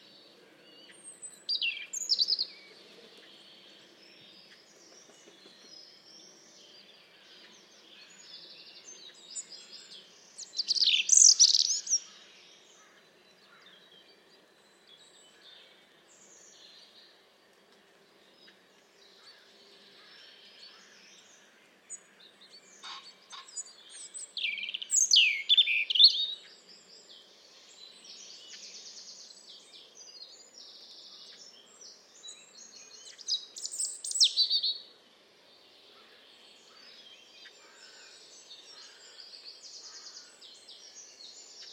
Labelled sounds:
European Robin (Erithacus rubecula)
- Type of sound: song
- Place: Bernissart, Hainaut, Wallonie, Belgium
- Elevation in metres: 10
- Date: 2021-05-20 07:20